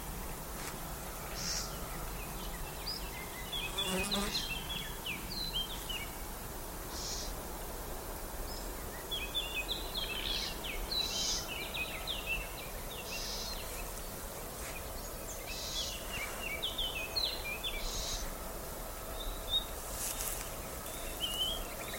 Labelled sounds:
Common Nightingale (Luscinia megarhynchos)
- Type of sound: alarm call, call
- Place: Pinhal da Gelfa (near Vila Praia de Âncora), Caminha, Viana do Castelo, Portugal
- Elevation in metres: 10
- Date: 2022-08-07 11:23